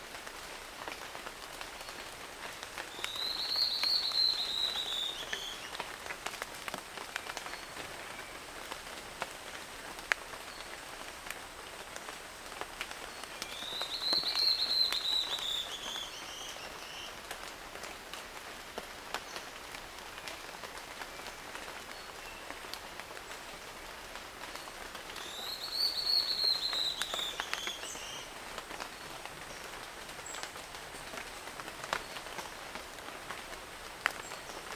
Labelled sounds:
Spotted Antbird (Hylophylax naevioides)
- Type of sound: song